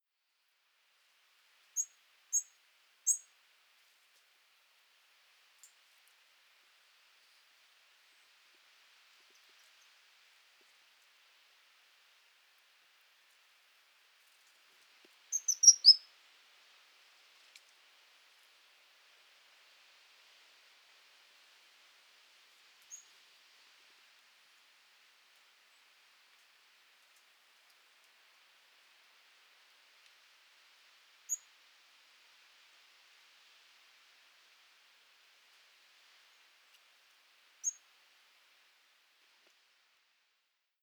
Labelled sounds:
Black Robin (Petroica traversi)
- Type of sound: call, song
- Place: Mangere Island, Chatham Islands, New Zealand
- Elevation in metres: 50
- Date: 2019-03-19 10:00
- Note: Calls and (sub?)song from a single bird. Not much territorial singing at this time of year (March), just the occasional burst of song from some individuals. Recorded in 'robin bush' in the north-east of the island